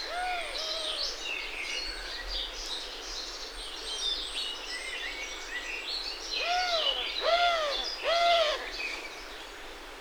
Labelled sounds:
Eurasian Collared Dove (Streptopelia decaocto)
- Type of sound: song